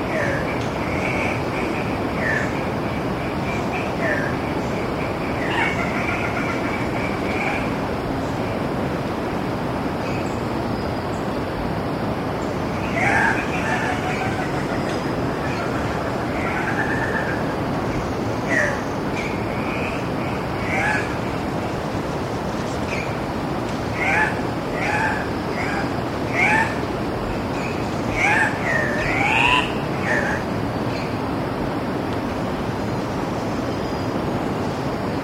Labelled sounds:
Andean Cock-of-the-rock (Rupicola peruvianus)
- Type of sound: calling at lek